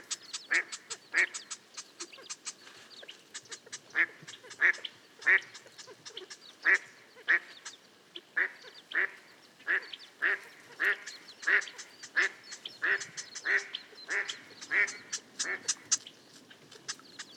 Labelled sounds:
Mexican Duck (Anas diazi)
- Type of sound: call